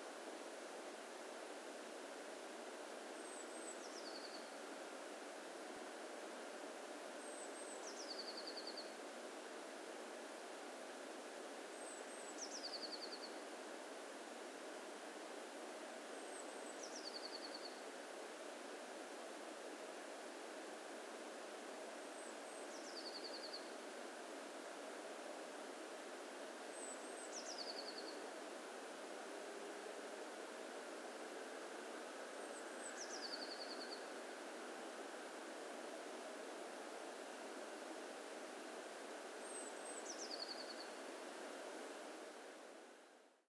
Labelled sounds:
Eurasian Blue Tit (Cyanistes caeruleus)
- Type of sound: song